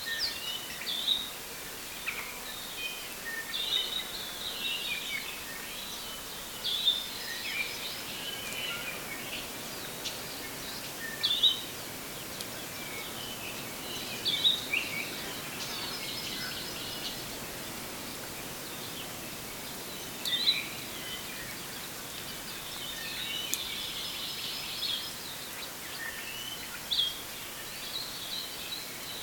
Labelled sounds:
Hawaii Akepa (Loxops coccineus)